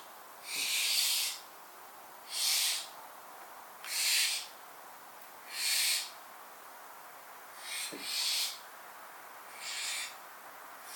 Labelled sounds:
Western Barn Owl (Tyto alba)